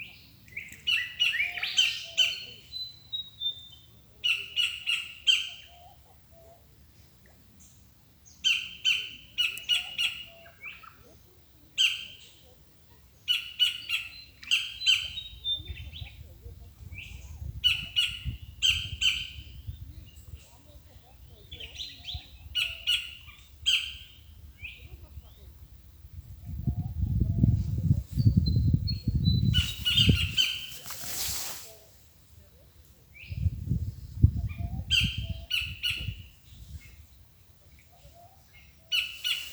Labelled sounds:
Torresian Kingfisher (Todiramphus sordidus)
- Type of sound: call
- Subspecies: sordidus
- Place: Lee Point, Darwin Municipality, Northern Territory, Australia
- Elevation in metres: 10
- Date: 2024-05-04 07:39